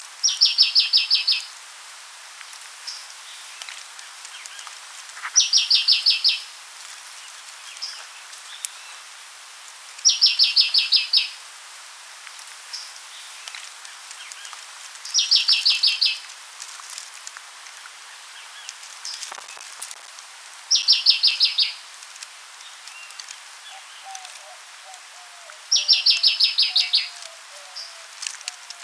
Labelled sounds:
Mangrove Vireo (Vireo pallens)
- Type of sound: song
- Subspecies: pallens
- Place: La Ensenada, Costa Rica
- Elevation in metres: 0
- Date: 2012-03-17 14:40